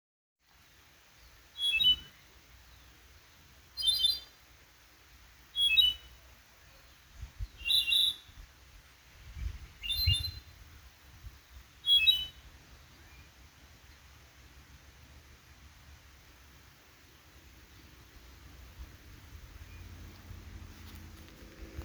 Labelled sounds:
Andean Solitaire (Myadestes ralloides)
- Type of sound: song
- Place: Salento, Quindío, Colombia
- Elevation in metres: 1900
- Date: 2021-04-18 09:00